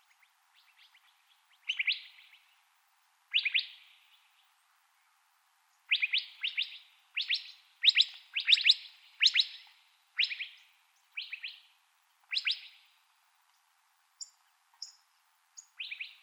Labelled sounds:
Curve-billed Thrasher (Toxostoma curvirostre)
- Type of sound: call